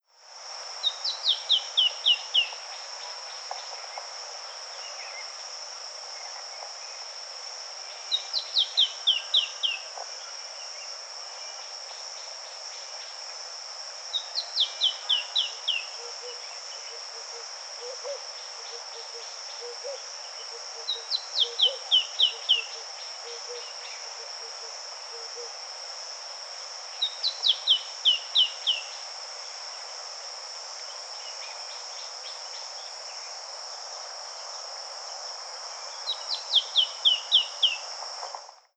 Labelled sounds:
Splendid Sunbird (Cinnyris coccinigastrus)
- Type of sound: song
- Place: Shai Hills Reserve, Ghana
- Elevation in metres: 80
- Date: 2014-04-13 07:40